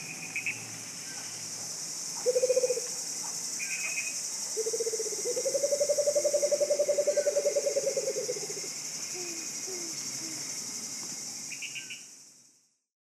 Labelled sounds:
Rufous-capped Motmot (Baryphthengus ruficapillus)
- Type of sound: song